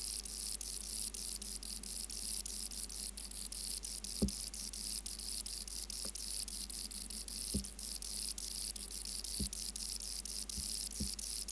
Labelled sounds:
Chorthippus karelini
- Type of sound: courtship song